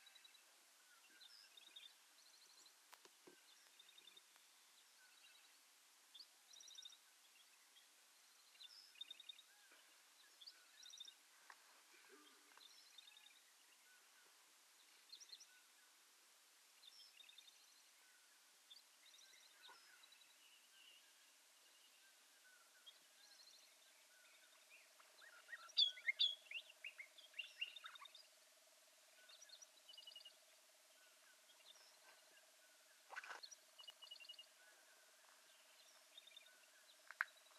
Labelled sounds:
Curve-billed Thrasher (Toxostoma curvirostre)